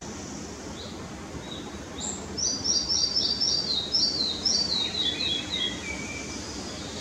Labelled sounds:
Red-breasted Flycatcher (Ficedula parva)
- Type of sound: song
- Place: Mörbylånga Municipality, Kalmar län, Sweden
- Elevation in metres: 20
- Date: 2019-05-30 13:19